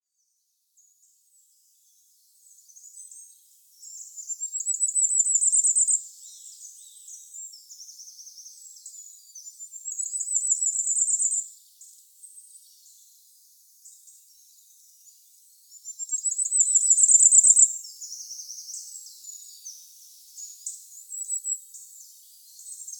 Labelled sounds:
Common Firecrest (Regulus ignicapilla)
- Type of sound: song
- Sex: male
- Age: adult
- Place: Hattem, Hattem, Gelderland, Netherlands
- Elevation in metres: 20
- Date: 2024-03-31 07:23